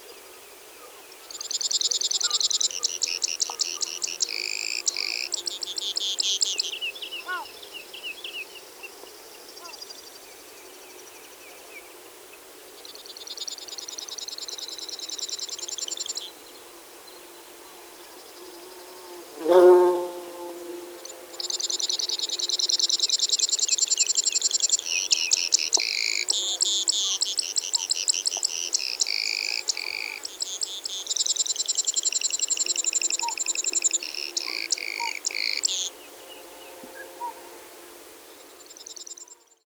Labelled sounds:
Pechora Pipit (Anthus gustavi)
- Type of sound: song